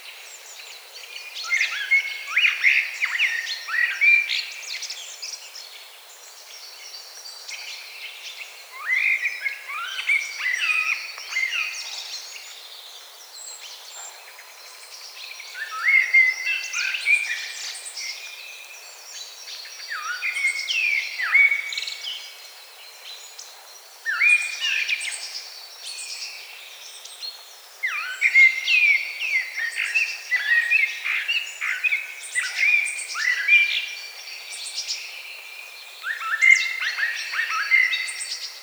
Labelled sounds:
Common Blackbird (Turdus merula)
- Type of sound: song